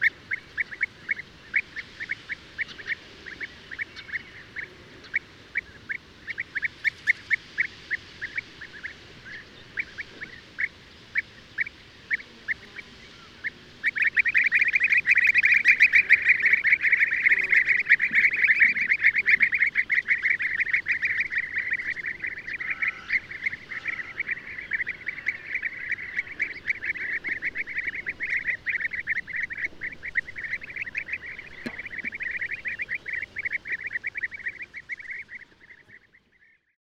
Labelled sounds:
European Bee-eater (Merops apiaster)
- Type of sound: song